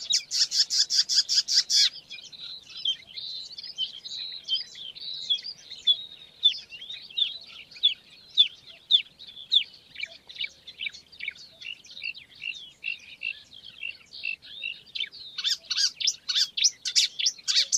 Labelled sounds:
Marsh Warbler (Acrocephalus palustris)
- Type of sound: song